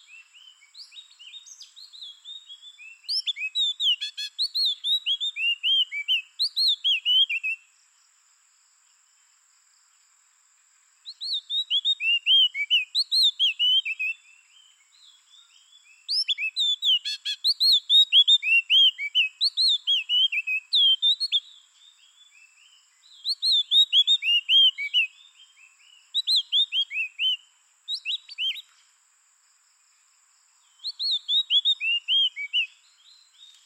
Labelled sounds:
Philippine Magpie-Robin (Copsychus mindanensis)
- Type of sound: song